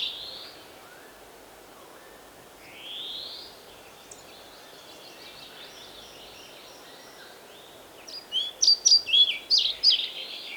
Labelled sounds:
European Pied Flycatcher (Ficedula hypoleuca)
- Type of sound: song